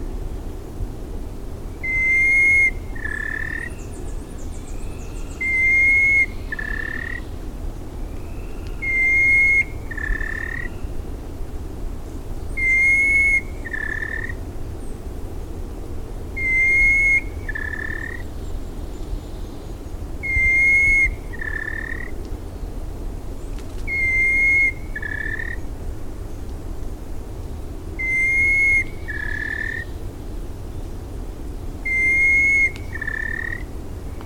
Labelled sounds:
Muisca Antpitta (Grallaria rufula)